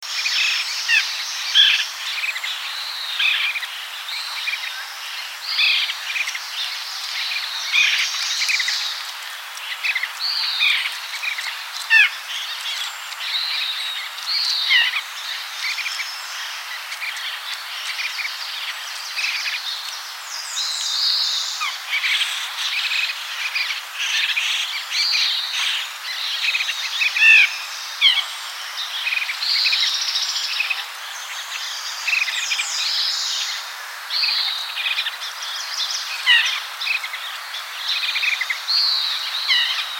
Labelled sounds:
White-breasted Nuthatch (Sitta carolinensis)
- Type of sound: begging call, call
- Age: adult, nestling
- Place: Kelley Point Park, North Portland, Multnomah County, Oregon, United States
- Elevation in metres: 10
- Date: 2019-06-02 12:49
- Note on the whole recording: Nestlings in nest cavity. Adult feeding